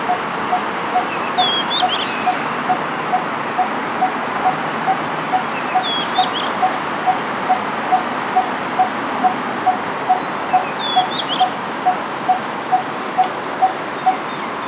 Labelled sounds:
Coppersmith Barbet (Psilopogon haemacephalus)
- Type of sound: call
- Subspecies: indicus
- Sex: male
- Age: adult
- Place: eBird hotspot: Rama IX Park (Suan Luang Rama IX), Thailand
- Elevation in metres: 0
- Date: 2024-02-25 16:00